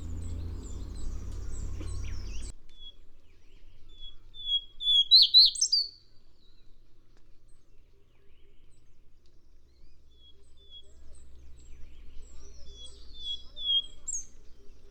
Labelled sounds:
Indian Blue Robin (Larvivora brunnea)
- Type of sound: song